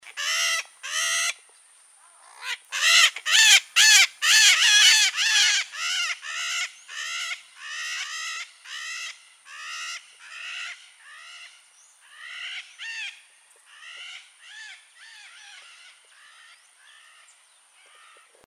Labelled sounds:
Golden-collared Macaw (Primolius auricollis)
- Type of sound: call
- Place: Estancia El Cutal, Beni Dept, Bolivia
- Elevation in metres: 150
- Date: 2013-09-06 14:30
- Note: Alarm calls (to my close approach) from a pair (same as in XC148967) perched very close together, about 10m up in trees in ranch house compound. They flew about halfway through